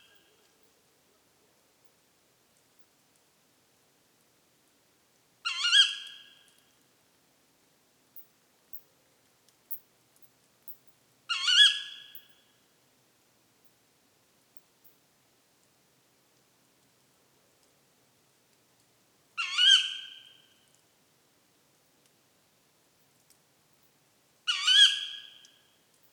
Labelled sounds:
Tawny Owl (Strix aluco)
- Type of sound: call